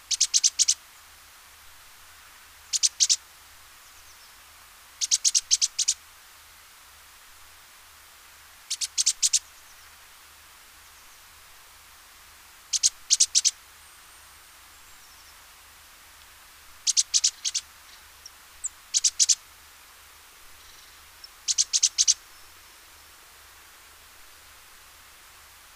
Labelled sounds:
Great Tit (Parus major)